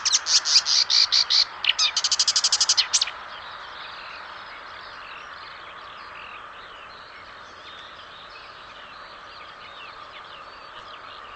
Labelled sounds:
Marsh Warbler (Acrocephalus palustris)
- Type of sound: song